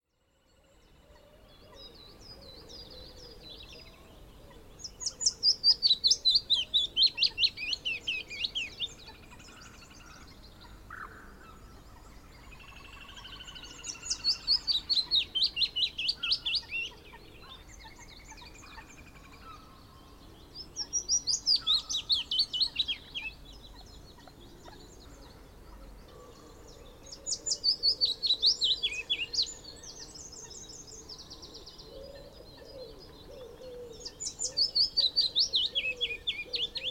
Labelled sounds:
Willow Warbler (Phylloscopus trochilus)
- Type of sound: song
- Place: Ireland, Ards and North Down, Northern Ireland, United Kingdom
- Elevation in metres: 70
- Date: 2020-04-11 07:30
- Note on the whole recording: Song from a Willow Warbler in Grey Willows [Salix cinerea] along a lakeshore. The habitat explains the background cacophony of of Coot, Moorhen and Little Grebe. Woodpigeons are audible in many parts of the clip. A Chiffchaff also features in the background, although not prominently (clearest at just before and after 0:01, then at 0:52 and 1:00)